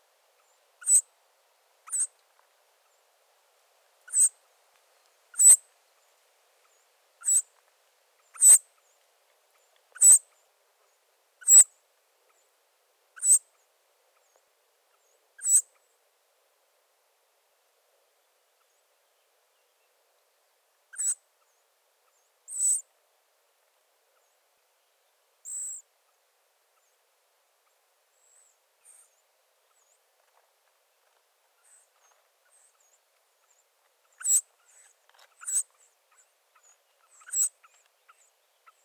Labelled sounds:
Eurasian Hoopoe (Upupa epops)